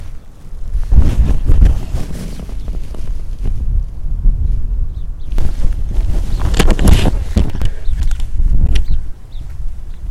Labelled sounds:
Richard's Pipit (Anthus richardi)
- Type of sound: flight call
- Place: Noordwijk, Noordwijk, South Holland, Netherlands
- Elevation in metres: 10
- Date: 2022-10-04 16:30